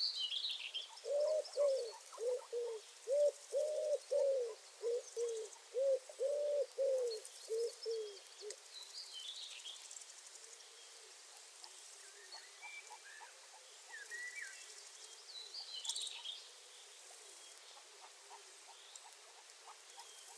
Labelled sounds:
Common Whitethroat (Curruca communis)
- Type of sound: song